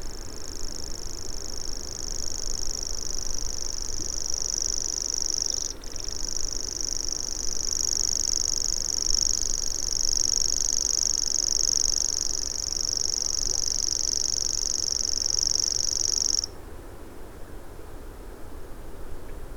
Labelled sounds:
Common Grasshopper Warbler (Locustella naevia)
- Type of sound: song